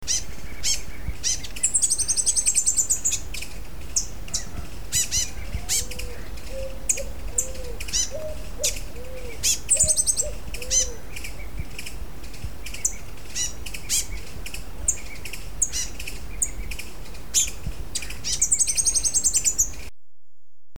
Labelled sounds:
Guira Tanager (Hemithraupis guira)
- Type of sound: call, song
- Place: Parque Estadual Mata São Francisco, Brazil
- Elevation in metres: 580
- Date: 2010-03-18 12:05